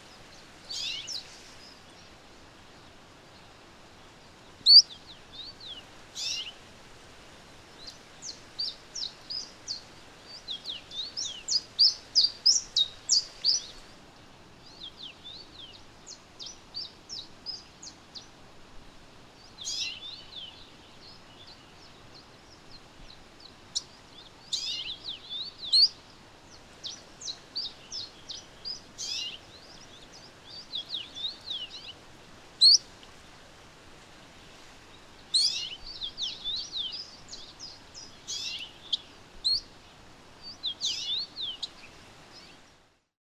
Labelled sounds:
Mountain Chiffchaff (Phylloscopus sindianus)